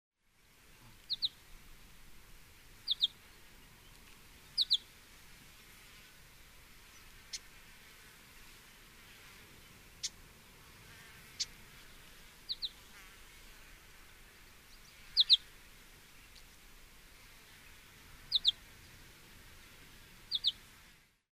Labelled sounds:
New Holland Honeyeater (Phylidonyris novaehollandiae)
- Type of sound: call
- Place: Philip Island, Victoria, Australia
- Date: 2023-10-11 17:00